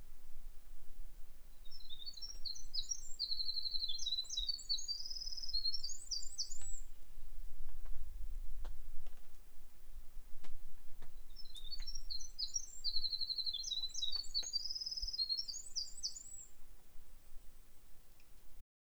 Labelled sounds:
Winter Wren (Troglodytes hiemalis)
- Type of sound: song